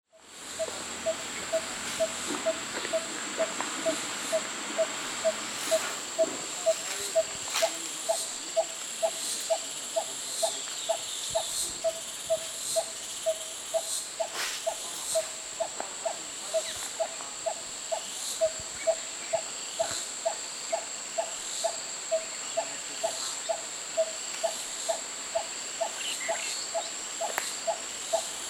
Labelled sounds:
Coppersmith Barbet (Psilopogon haemacephalus)
- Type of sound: song
- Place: Moli Waterfall Park, Ruili, China
- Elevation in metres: 830
- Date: 2008-05-31 14:35